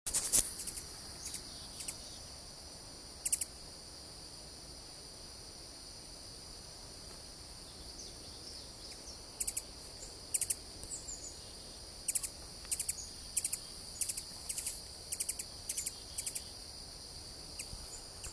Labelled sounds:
Ruby-throated Hummingbird (Archilochus colubris)
- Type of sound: alarm call, bird in hand
- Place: Norfolk County (near Port Rowan), Norfolk County, Ontario, Canada
- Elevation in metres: 180
- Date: 2021-09-07 08:00
- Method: field recording, in the hand